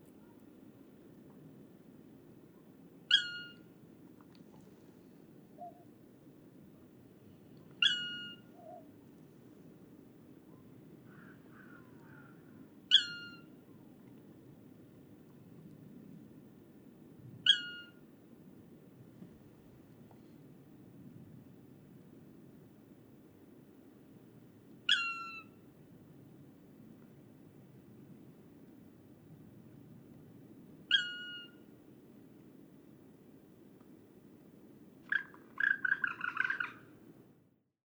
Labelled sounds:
Black Woodpecker (Dryocopus martius)
- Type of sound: call